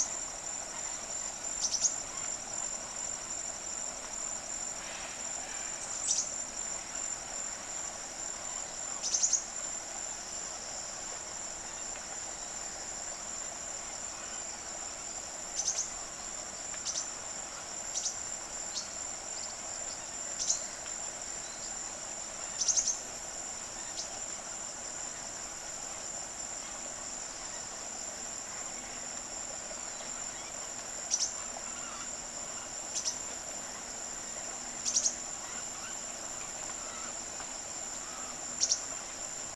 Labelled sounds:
Crimson Sunbird (Aethopyga siparaja)
- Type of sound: call